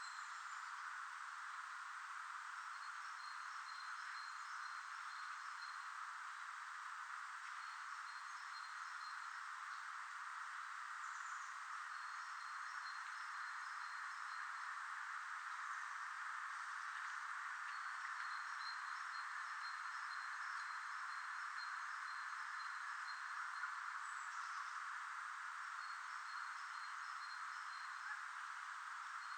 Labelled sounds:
Great Tit (Parus major)
- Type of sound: call